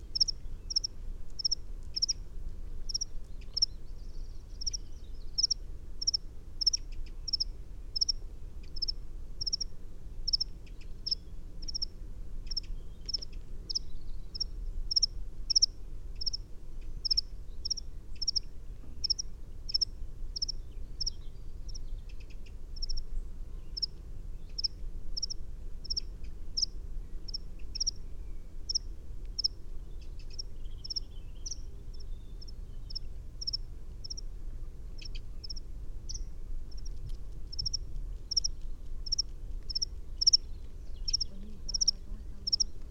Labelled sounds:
Meadow Pipit (Anthus pratensis)
- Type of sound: alarm call